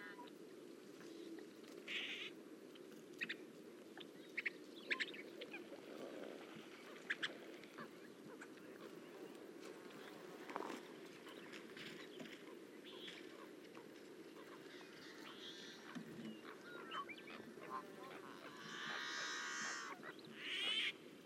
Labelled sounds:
Yellow-headed Blackbird (Xanthocephalus xanthocephalus)